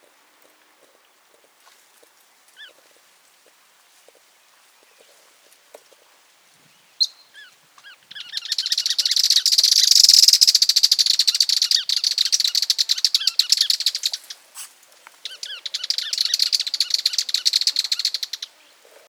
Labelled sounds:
Great Spinetail (Synallaxis hypochondriaca)
- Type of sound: song